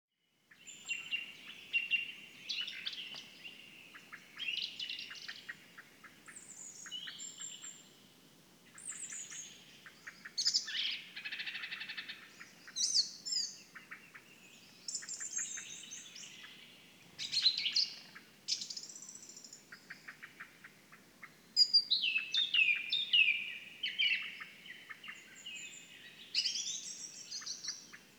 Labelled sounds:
Song Thrush (Turdus philomelos)
- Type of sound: song
- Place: Salvezines, Aude, Occitanie, France
- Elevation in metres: 1100
- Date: 2022-02-28 09:40
- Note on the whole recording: d100 + esm aom5024